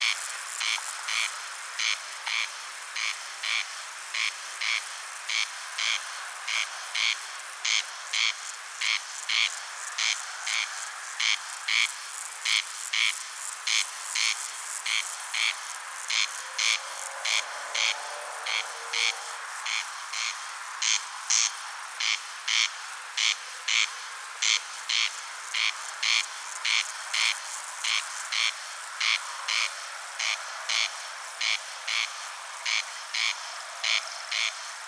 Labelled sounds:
Corn Crake (Crex crex)
- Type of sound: song
- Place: Wetteraukreis (near Karben), Darmstadt, Hessen, Germany
- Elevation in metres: 110
- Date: 2018-06-08 23:00